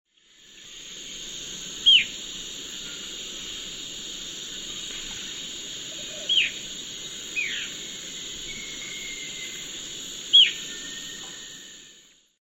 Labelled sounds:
Striated Antbird (Drymophila devillei)
- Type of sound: call
- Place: Napo: Río Hollín 17 road km NE Archidona, Ecuador
- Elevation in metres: 750